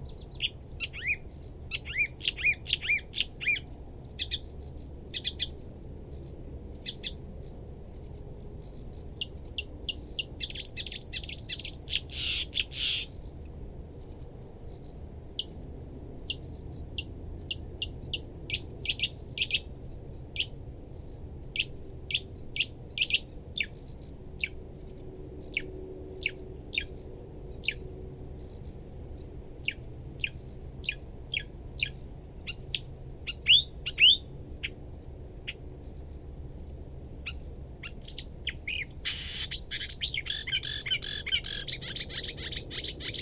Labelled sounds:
Marsh Warbler (Acrocephalus palustris)
- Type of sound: song